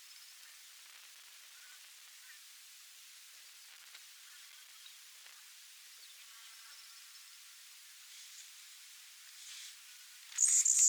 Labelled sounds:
Anna's Hummingbird (Calypte anna)
- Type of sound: song